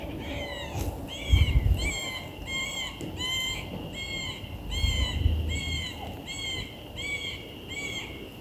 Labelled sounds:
Middle Spotted Woodpecker (Dendrocoptes medius)
- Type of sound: call
- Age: adult
- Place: Kozani, West Macedonia Region, Decentralized Administration of Epirus and Western Macedonia, Greece
- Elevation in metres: 700
- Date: 2022-03-12 10:00